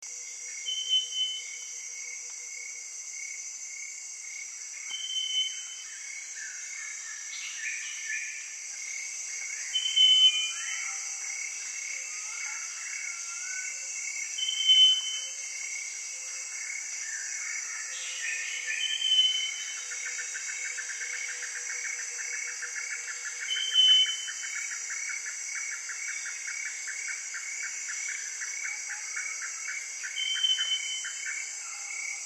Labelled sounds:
Blackcap Illadopsis (Illadopsis cleaveri)
- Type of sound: song
- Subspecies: cleaveri
- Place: Kakum Nationalpark, Ghana
- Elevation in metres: 100
- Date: 2010-04-07